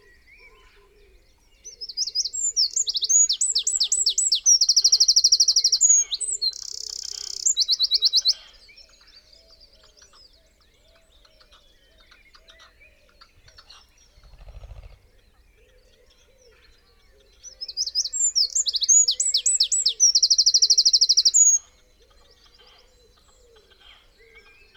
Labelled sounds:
Eurasian Wren (Troglodytes troglodytes)